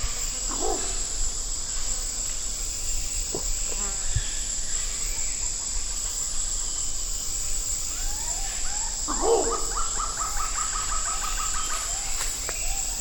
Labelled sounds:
Geelvink Imperial Pigeon (Ducula geelvinkiana)
- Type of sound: call
- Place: Numfor island Indonesia, Indonesia
- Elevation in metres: 80
- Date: 2017-10-06 08:00